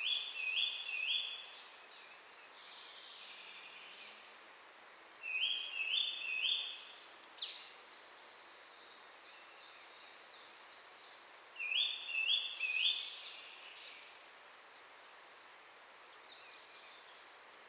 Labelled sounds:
Eurasian Nuthatch (Sitta europaea)
- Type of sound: call